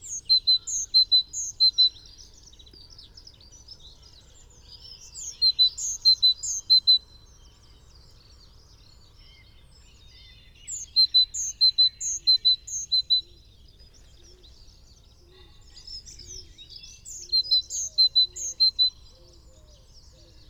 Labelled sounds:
Great Tit (Parus major)
- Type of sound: song